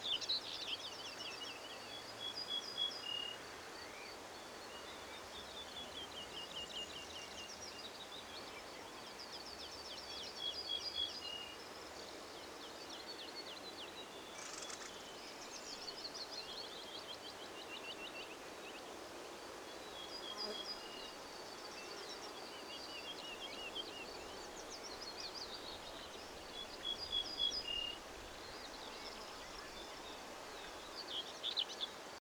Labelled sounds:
Ortolan Bunting (Emberiza hortulana)
- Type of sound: song